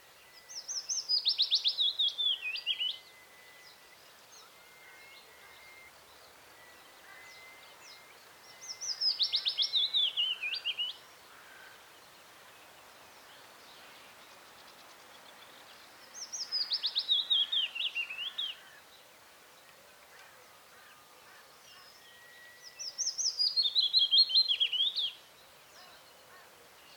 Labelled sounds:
Willow Warbler (Phylloscopus trochilus)